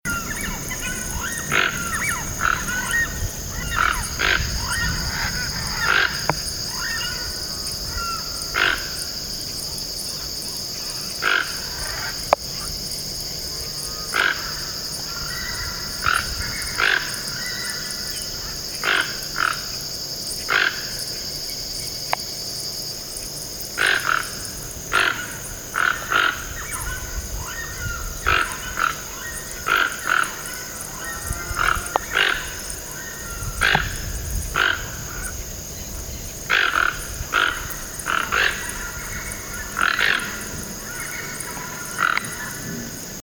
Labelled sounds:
Toco Toucan (Ramphastos toco)
- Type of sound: call
- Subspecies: albogularis
- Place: Guarayos, Departamento de Santa Cruz, Bolivia
- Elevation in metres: 260
- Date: 2019-04-01 18:10